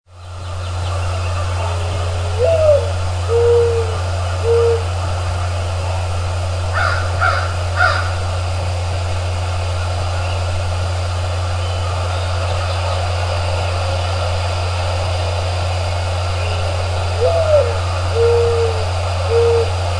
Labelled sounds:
Mourning Dove (Zenaida macroura)
- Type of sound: song
- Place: The Shack, North of Port Hope, Ontario, Canada
- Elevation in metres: 210
- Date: 2011-07-05 5:10
- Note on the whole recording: Not seen. Hedgerow along edge of wheat field